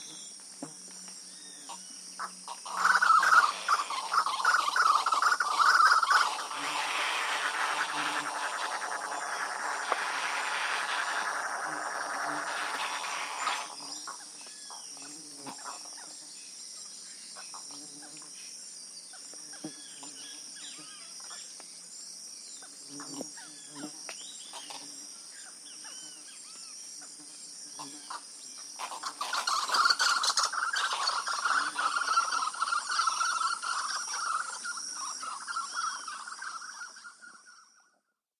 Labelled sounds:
Greater Ani (Crotophaga major)
- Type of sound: call, flight call
- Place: Reserva Ecológica de Guapi Açu (REGUA), RJ, Brazil
- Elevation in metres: 30
- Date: 2015-10-21 17:00
- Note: Group of ca. 6 birds